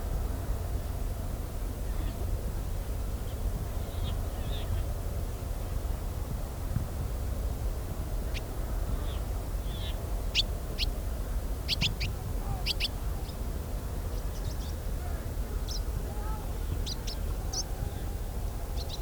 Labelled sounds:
Ethiopian Swallow (Hirundo aethiopica)
- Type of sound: call